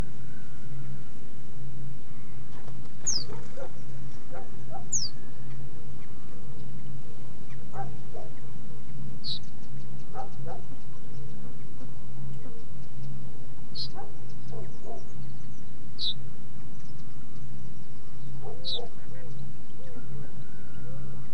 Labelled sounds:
Common Reed Bunting (Emberiza schoeniclus)
- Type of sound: alarm call, call
- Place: Carne, Wexford, County Wexford, Ireland
- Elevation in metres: 0
- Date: 2022-08-10 07:00